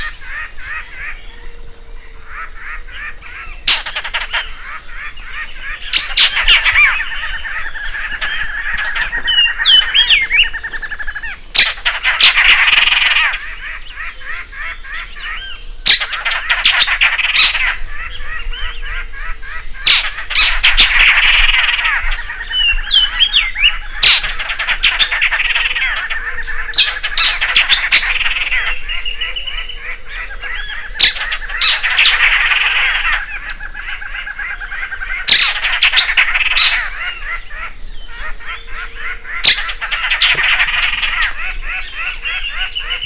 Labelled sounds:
Black-headed Saltator (Saltator atriceps)
- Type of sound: call
- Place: Pooks Hill Lodge (near Springfield), Cayo District, Belize
- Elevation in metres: 90
- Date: 2023-04-22 05:50